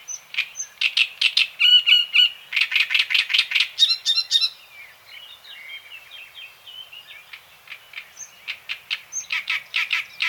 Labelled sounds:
Great Reed Warbler (Acrocephalus arundinaceus)
- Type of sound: song